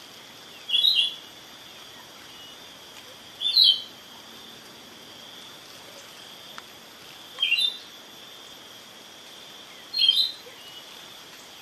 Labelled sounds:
Andean Solitaire (Myadestes ralloides)
- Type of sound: song